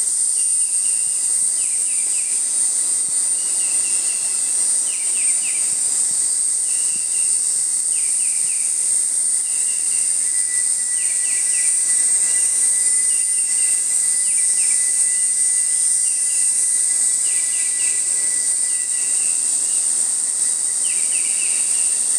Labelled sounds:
Green Shrike-Vireo (Vireolanius pulchellus)
- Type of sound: duet